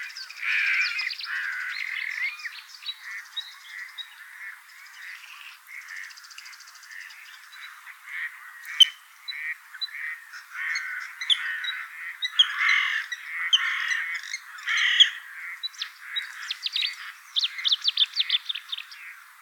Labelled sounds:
Water Rail (Rallus aquaticus)